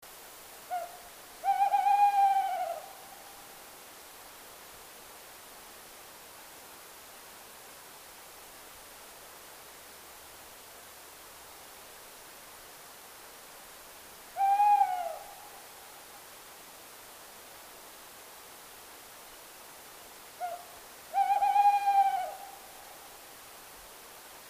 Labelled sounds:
Tawny Owl (Strix aluco)
- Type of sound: call
- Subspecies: sylvatica
- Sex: male
- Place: Glen Einich path, Rothiemurchus National Park, Scotland, United Kingdom
- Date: 2006-08-11 23:30